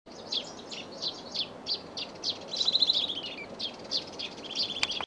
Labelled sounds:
Iraq Babbler (Argya altirostris)
- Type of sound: song
- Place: Dibis, Kirkuk, Iraq
- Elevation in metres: 240
- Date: 2016-06-18 10:30